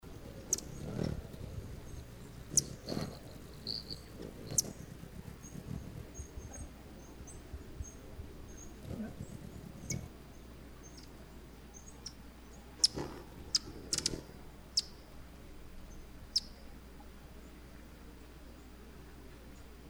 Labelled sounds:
Rivoli's Hummingbird (Eugenes fulgens)
- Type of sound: call
- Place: Portal, Arizona, United States
- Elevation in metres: 1400
- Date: 2013-04-18 17:10
- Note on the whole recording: several rattles (rather short ones) (best at 0:13.8 and 0:58) mixed with regular calls